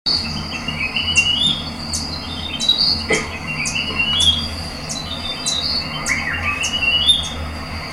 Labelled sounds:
Tolima Blossomcrown (Anthocephala berlepschi)
- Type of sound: song
- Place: Libano, Colombia
- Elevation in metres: 1800
- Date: 2011-04-05 08:00